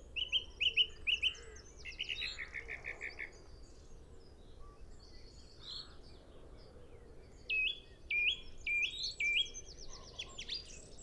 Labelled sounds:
Song Thrush (Turdus philomelos)
- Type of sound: song